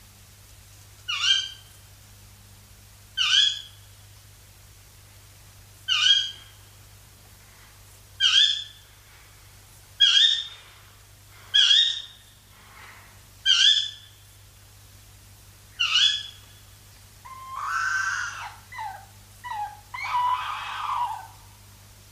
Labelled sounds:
Tawny Owl (Strix aluco)
- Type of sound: call
- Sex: female
- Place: Pléhédel, Côtes-d'Armor, Bretagne, France
- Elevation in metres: 90
- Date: 2020-09-21 00:00